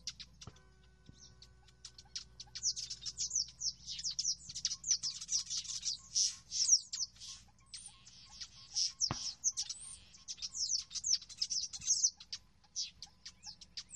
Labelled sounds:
Black-headed Weaver (Ploceus melanocephalus)